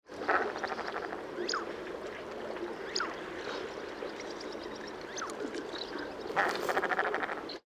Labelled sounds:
Common Shelduck (Tadorna tadorna)
- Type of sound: call, song
- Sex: female, male
- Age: adult
- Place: Półwysep Helski, Poland
- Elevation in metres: 0
- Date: 2020-06-11 18:00
- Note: beginning from female and male in the background